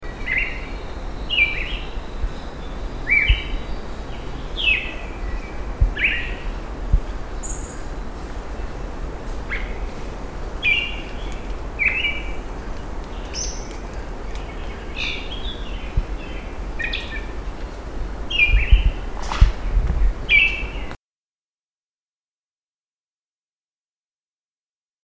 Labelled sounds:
Black Thrush (Turdus infuscatus)
- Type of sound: song
- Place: Mexico, Chiapas El Triunfo
- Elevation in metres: 1900
- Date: 2012-02-24